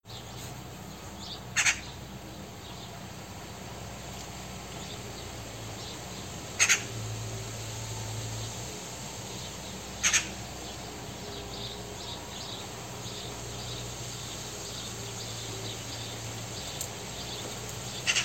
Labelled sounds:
Eurasian Magpie (Pica pica)
- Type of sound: call
- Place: Cuenca Alta del Manzanares (near Soto del Real), Madrid, Comunidad de Madrid, Spain
- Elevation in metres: 950
- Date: 2020-05-09 7:30